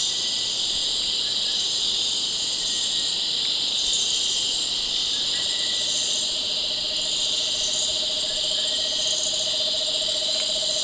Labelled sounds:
Middle American Screech Owl (Megascops guatemalae)
- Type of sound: song